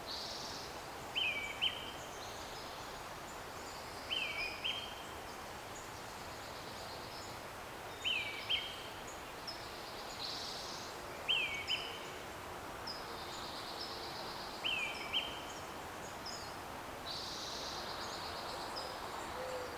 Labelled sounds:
Olive-sided Flycatcher (Contopus cooperi)
- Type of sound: call